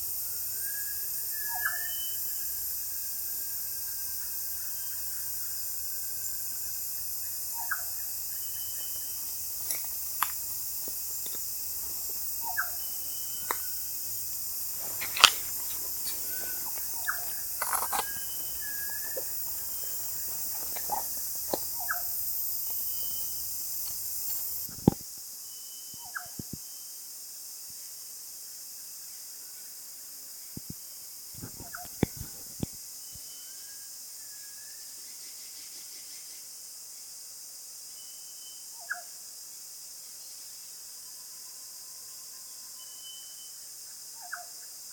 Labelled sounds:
Western Oriole (Oriolus brachyrynchus)
- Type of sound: song